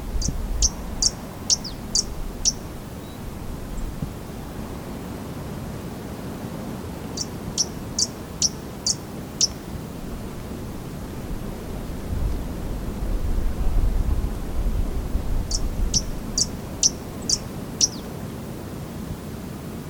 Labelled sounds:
Sparkling Violetear (Colibri coruscans)
- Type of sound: song